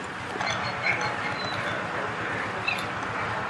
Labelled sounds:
Royal Tern (Thalasseus maximus)
- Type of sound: flight call
- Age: adult
- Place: São Francisco do Sul, Villa da Gloria, Santa Catarina, Brazil
- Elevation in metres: 130
- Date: 2022-05-15 11:20